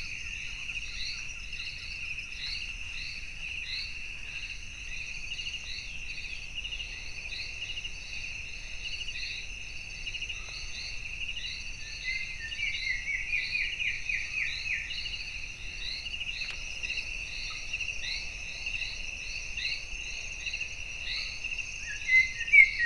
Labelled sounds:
White-browed Antpitta (Hylopezus ochroleucus)
- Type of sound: song